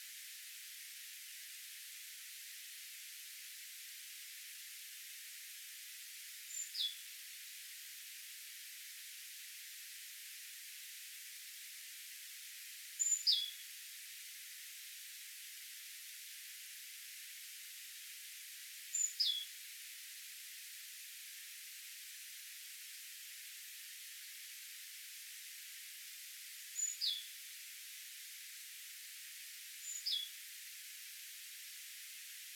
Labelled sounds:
Great Tit (Parus major)
- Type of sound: call